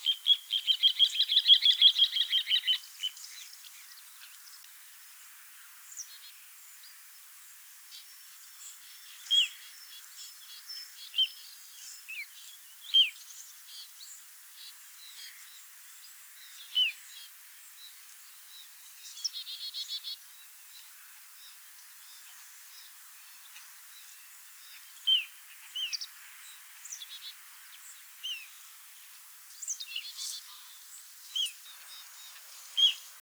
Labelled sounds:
Little Ringed Plover (Charadrius dubius)